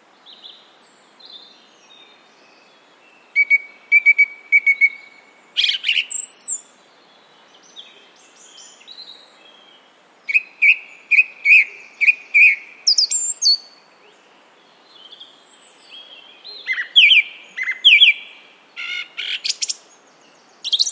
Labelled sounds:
Song Thrush (Turdus philomelos)
- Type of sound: song